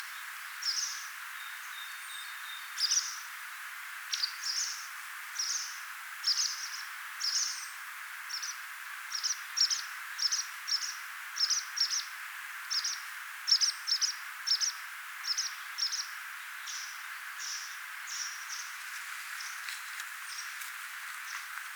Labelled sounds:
Barn Swallow (Hirundo rustica)
- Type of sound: call
- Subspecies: tytleri
- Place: Rechka Mishiha village at Baikal Ringing Station, Tankhoy, Irkutsk, Russian Federation
- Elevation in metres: 461
- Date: 2018-05-26 15:41